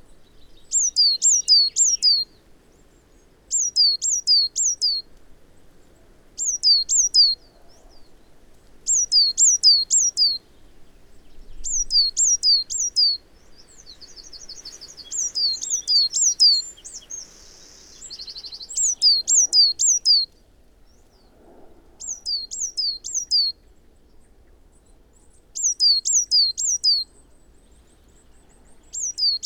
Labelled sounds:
Coal Tit (Periparus ater)